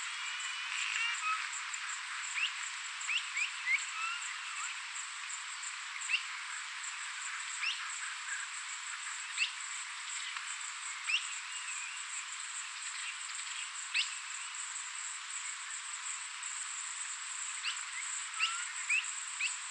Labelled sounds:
Dark-backed Weaver (Ploceus bicolor)